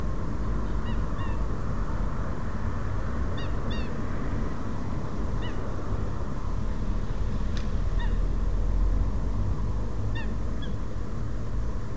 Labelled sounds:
Eurasian Coot (Fulica atra)
- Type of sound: flight call, nocturnal flight call
- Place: Great Britain (near Hunmanby), North Yorkshire, England, United Kingdom
- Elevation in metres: 60
- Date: 2021-02-26 19:26